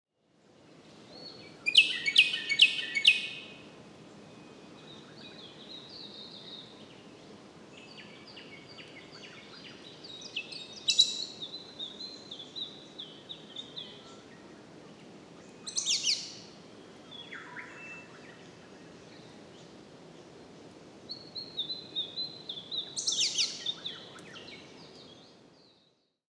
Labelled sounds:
Crescent Honeyeater (Phylidonyris pyrrhopterus)
- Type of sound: call, song
- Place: Ida Bay, Huon Valley Council, Tasmania, Australia
- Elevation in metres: 40
- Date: 2020-11-18 10:00